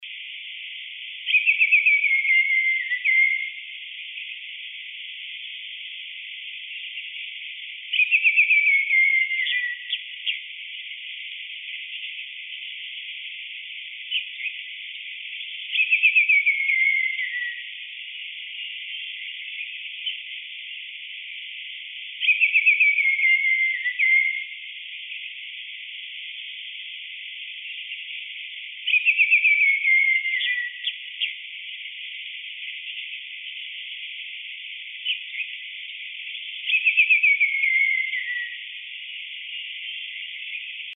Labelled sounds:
Spectacled Barwing (Actinodura ramsayi)
- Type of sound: song
- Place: Doi Inthanon, Km 37 jeep track, Thailand
- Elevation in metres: 2045
- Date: 2005-06-26
- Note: one bird wandering on for feeding